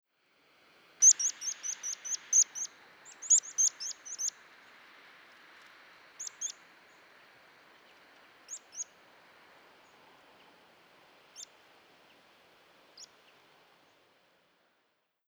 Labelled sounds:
Meadow Pipit (Anthus pratensis)
- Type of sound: call
- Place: Boda, Almnäs, Hjo, Västergötland, Sweden
- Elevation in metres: 100
- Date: 2017-09-17 09:49